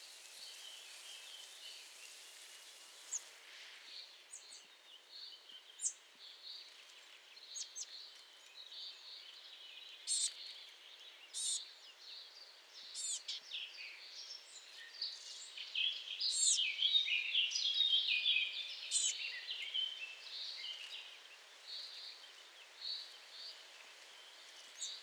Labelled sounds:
Willow Tit (Poecile montanus)